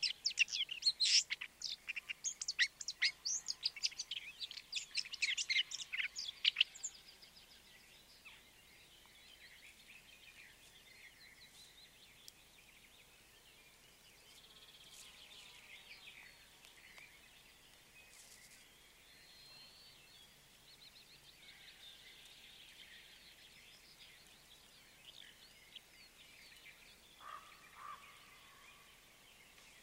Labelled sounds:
Red-backed Shrike (Lanius collurio)